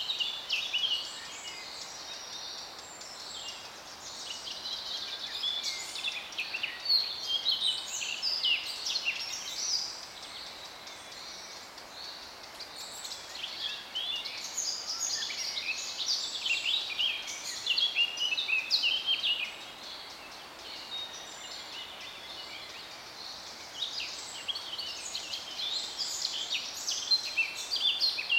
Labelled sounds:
Eurasian Blackcap (Sylvia atricapilla)
- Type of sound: song